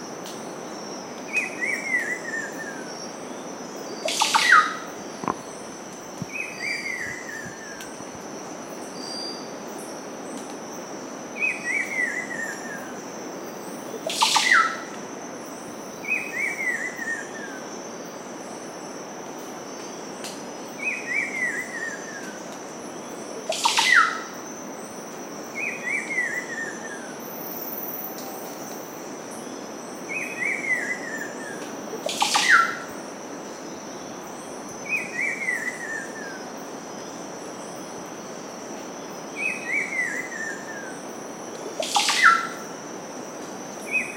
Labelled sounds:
Russet-backed Oropendola (Psarocolius angustifrons)
- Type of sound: song